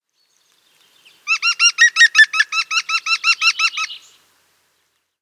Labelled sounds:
European Green Woodpecker (Picus viridis)
- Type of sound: song
- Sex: male
- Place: Levanger, Nord-Trøndelag, Norway
- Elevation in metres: 150
- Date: 2016-04-12 10:00